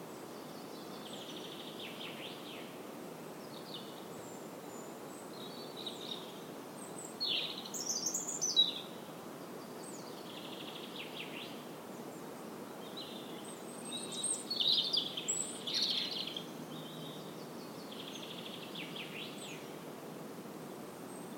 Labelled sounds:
European Robin (Erithacus rubecula)
- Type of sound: song